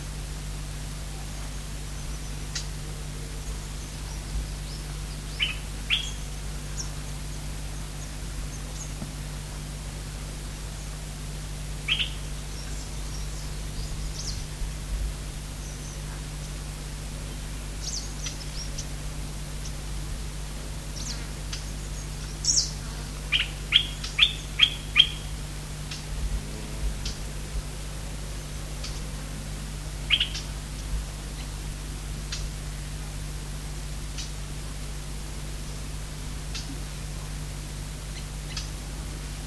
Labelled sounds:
Yellow-throated Bulbul (Pycnonotus xantholaemus)
- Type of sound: call